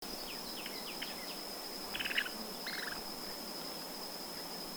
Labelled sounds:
Smoky-fronted Tody-Flycatcher (Poecilotriccus fumifrons)
- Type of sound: call
- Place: Alagoinhas, Bahia, Brazil
- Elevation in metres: 150
- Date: 2014-03-22 06:00
- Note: FCF0813 - Fonoteca Casa da Floresta